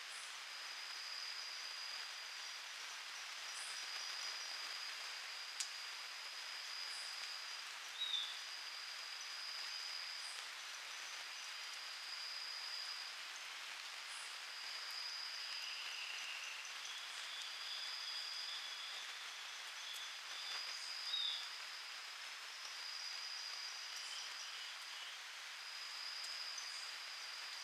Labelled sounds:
Ochre-breasted Antpitta (Grallaricula flavirostris)
- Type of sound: call